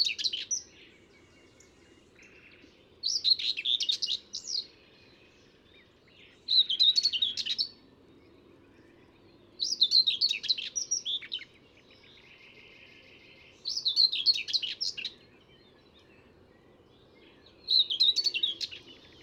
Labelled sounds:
Common Whitethroat (Curruca communis)
- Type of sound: song